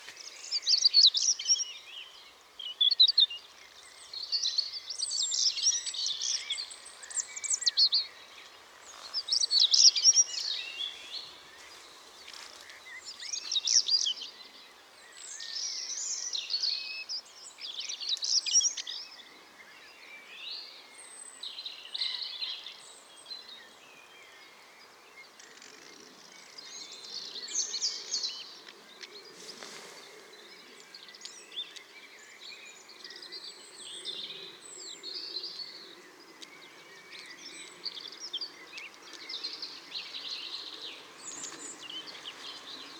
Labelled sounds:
European Stonechat (Saxicola rubicola)
- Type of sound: song
- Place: Moisson, Yvelines, Île-de-France, France
- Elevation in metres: 30
- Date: 2020-03-14 07:30